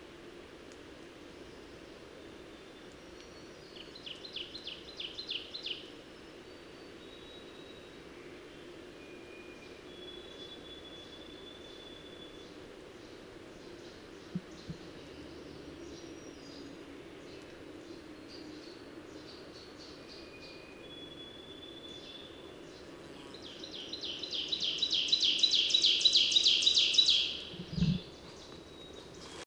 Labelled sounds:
Ovenbird (Seiurus aurocapilla)
- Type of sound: song